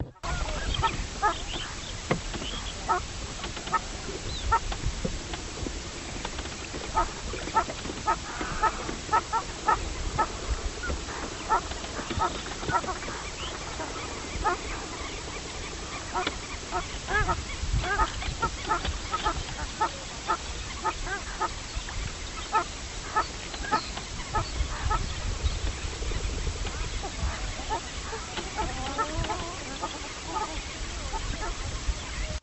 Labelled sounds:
Ruddy Shelduck (Tadorna ferruginea)
- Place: Mangalajodi, Khordha, Odisha, India
- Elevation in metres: 0
- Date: 2012-01-23
- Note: Sunny day. Bird clearly visible and photographed